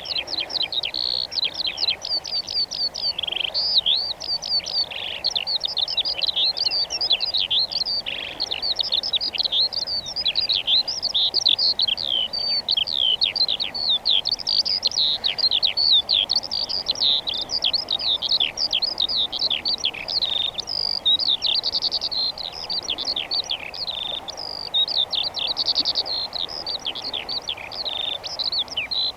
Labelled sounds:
Eurasian Skylark (Alauda arvensis)
- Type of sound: song